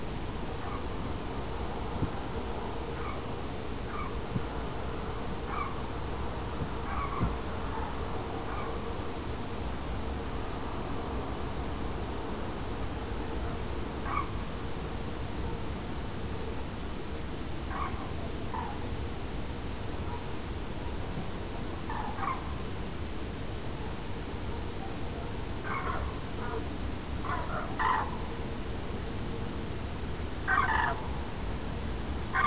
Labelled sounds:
Common Crane (Grus grus)
- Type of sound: nocturnal flight call
- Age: adult
- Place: Cuenca Alta del Manzanares (near Soto del Real), Madrid, Comunidad de Madrid, Spain
- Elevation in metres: 950
- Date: 2021-11-10 00:00
- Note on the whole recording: Grabación realizada durante la noche (NocMig) Grabadora utilizada: Zoom H4n. Editado con Audacity: No se alteró el audio de forma significativa